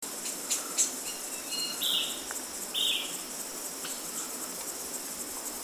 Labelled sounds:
Scalloped Woodcreeper (Lepidocolaptes falcinellus)
- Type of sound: call
- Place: Monte Alegre, Telêmaco Borba, Paraná, Brazil
- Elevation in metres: 850
- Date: 2016-03-02 07:00
- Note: FCF01584 - Fonoteca Casa da Floresta